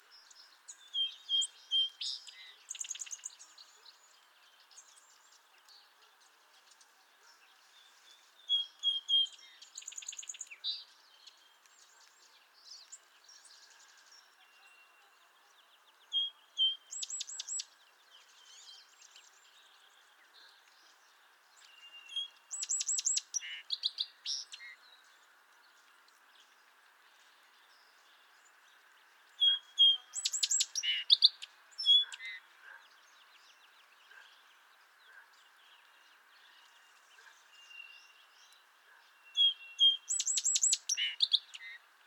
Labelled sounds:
Song Sparrow (Melospiza melodia)
- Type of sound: song
- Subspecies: mexicana
- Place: Parque Estatal Sierra Morelos, Toluca de Lerdo, Toluca, Estado de México, Mexico
- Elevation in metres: 2700
- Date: 2022-02-14 08:30